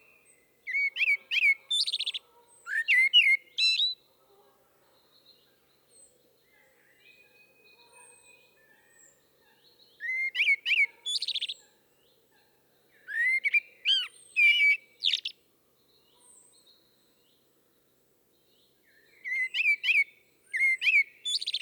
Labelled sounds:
Common Blackbird (Turdus merula)
- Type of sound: song